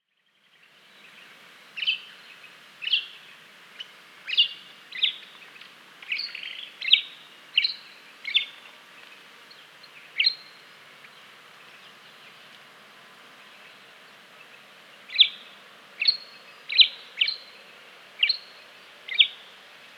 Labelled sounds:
Western Spinebill (Acanthorhynchus superciliosus)
- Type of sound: song
- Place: Tomingley Rd, Dryandra Woodland, Western Australia, Australia
- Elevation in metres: 340
- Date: 2017-07-25 08:30